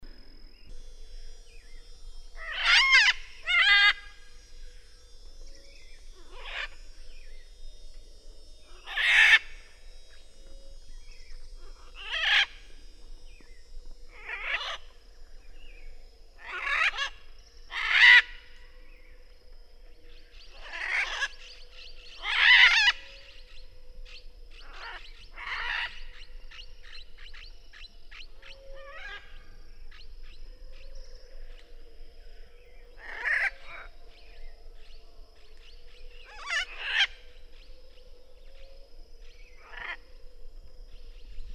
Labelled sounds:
Red-and-green Macaw (Ara chloropterus)
- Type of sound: call
- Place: Serra dos Carajás. Águas Claras, Brazil
- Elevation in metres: 550
- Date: 2005-10-26 06:04
- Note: terra firme forest - same pair as in XC67035